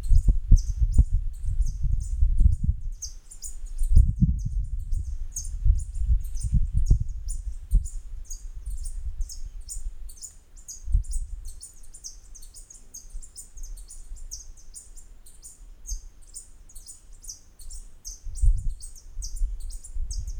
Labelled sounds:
Lesser Violetear (Colibri cyanotus)
- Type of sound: song